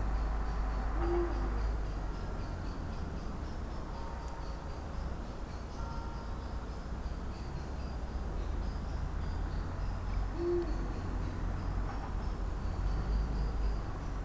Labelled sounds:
Eurasian Eagle-Owl (Bubo bubo)
- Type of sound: song